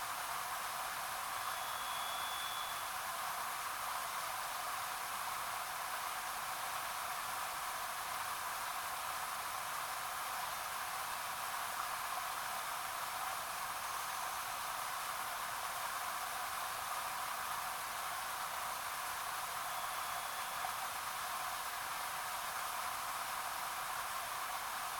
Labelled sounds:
Varied Thrush (Ixoreus naevius)
- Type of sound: song
- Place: Oasis, Mono County, California, United States
- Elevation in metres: 1600
- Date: 2021-05-23 06:00
- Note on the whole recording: Sounds like the second recording here XC670955